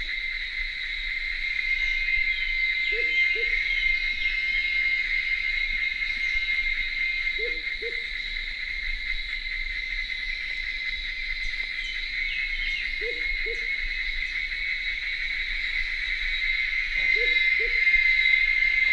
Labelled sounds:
Lesson's Motmot (Momotus lessonii)
- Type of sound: song